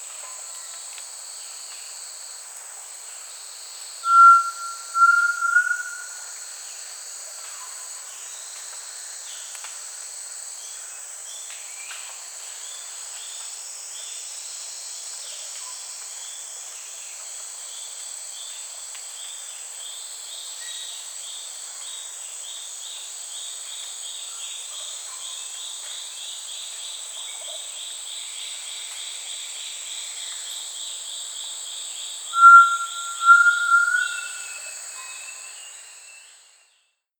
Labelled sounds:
Undulated Tinamou (Crypturellus undulatus)
- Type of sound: song